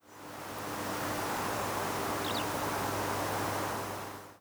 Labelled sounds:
Eurasian Skylark (Alauda arvensis)
- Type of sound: nocturnal flight call
- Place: Tartu, Tartu City, Tartu maakond, Estonia
- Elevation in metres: 70
- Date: 2019-10-03 01:30